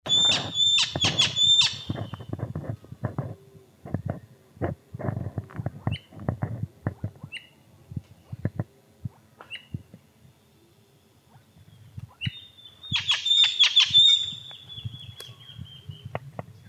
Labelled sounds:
Red-fan Parrot (Deroptyus accipitrinus)
- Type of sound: song
- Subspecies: fuscifrons
- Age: adult
- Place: Fazenda Fartura, Santana do Araguaia, Pará, Brazil
- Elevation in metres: 200
- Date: 2022-05-23 06:00